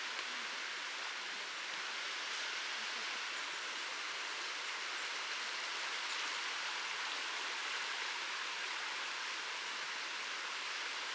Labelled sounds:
Eared Quetzal (Euptilotis neoxenus)
- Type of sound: song